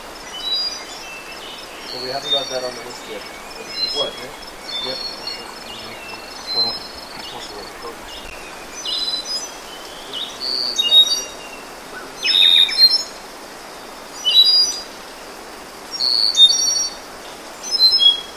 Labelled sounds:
Andean Solitaire (Myadestes ralloides)
- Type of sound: song
- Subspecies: ralloides
- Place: Abra Patricia, San Martin, Peru
- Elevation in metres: 1800
- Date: 2014-05-17 07:30